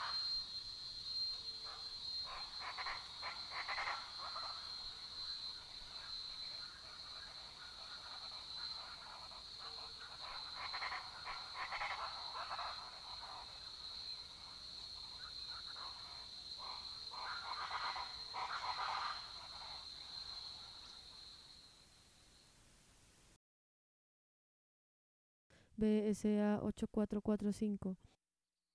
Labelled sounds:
Colombian Chachalaca (Ortalis columbiana)
- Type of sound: song